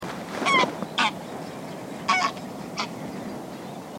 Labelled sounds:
Greylag Goose (Anser anser)
- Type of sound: call
- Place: Kobbeduinen, Schiermonnikoog, Netherlands
- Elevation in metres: 0
- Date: 2012-10-10 09:30